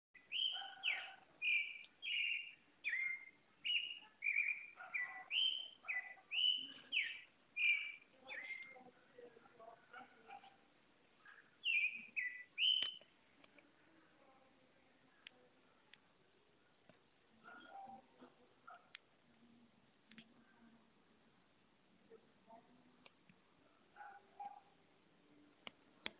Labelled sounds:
Creamy-bellied Thrush (Turdus amaurochalinus)
- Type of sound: call
- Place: São joaquim da barra, city, Brazil
- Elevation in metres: 600
- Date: 2009-08-24 18:00